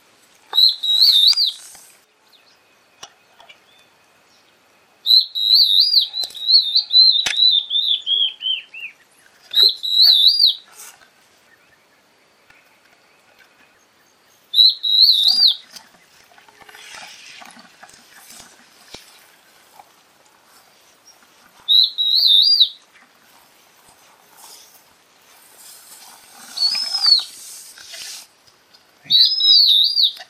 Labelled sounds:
Stripe-backed Antbird (Myrmorchilus strigilatus)
- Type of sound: song
- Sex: female, male
- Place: Sítio Pau Preto, Potengi-CE, Ceará, Brazil
- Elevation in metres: 550
- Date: 2019-01-05 7:06